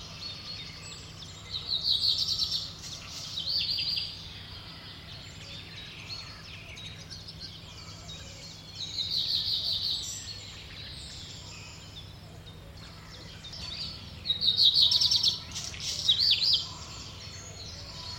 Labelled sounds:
Common Redstart (Phoenicurus phoenicurus)
- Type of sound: song